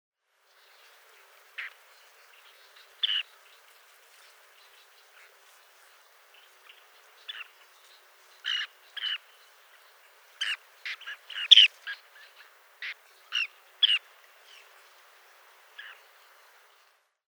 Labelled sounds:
Dunlin (Calidris alpina)
- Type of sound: flight call
- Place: Biolab Road, Canaveral National Seashore, Brevard County, Florida, United States
- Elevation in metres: 0
- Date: 2013-11-01 11:21
- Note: a few in flight along shore